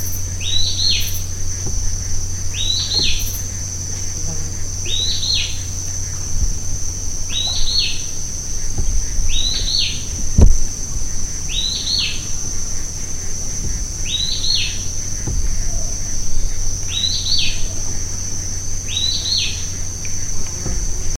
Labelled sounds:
Dot-backed Antbird (Hylophylax punctulatus)
- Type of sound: song